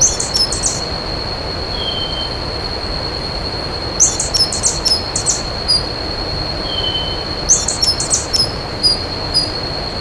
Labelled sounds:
Golden-tailed Sapphire (Chrysuronia oenone)